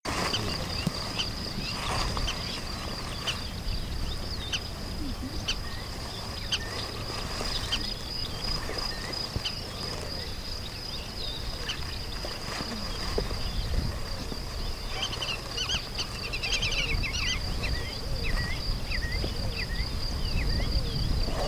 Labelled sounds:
Collared Pratincole (Glareola pratincola)
- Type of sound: flight call
- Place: Queen Elizabeth National Park, Uganda
- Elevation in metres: 1000
- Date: 2018-05-21 09:30